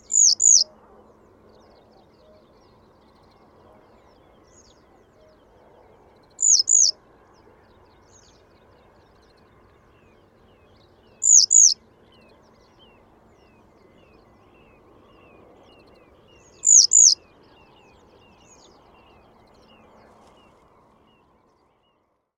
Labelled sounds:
Western Yellow Wagtail (Motacilla flava)
- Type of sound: song